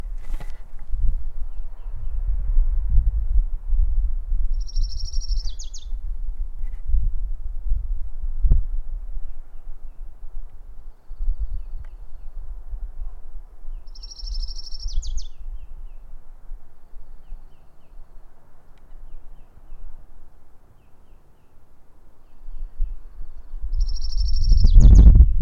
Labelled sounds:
Orange-crowned Warbler (Leiothlypis celata)
- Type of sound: song
- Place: Frame Lake West Park (near Yellowknife), Fort Smith Region, Northwest Territories, Canada
- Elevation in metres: 190
- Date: 2019-05-18 07:30